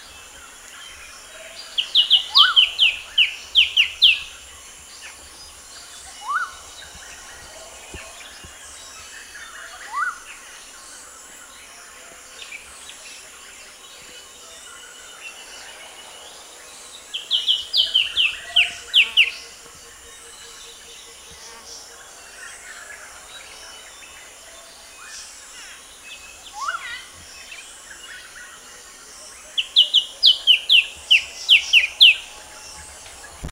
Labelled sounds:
Splendid Sunbird (Cinnyris coccinigastrus)
- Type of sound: song